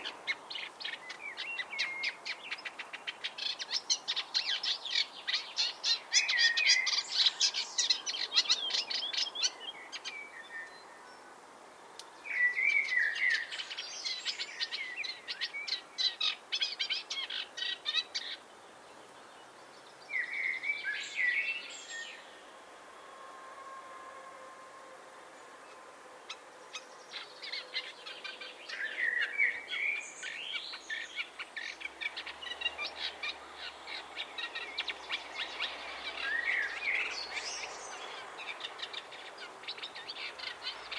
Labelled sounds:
Eurasian Reed Warbler (Acrocephalus scirpaceus)
- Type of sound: song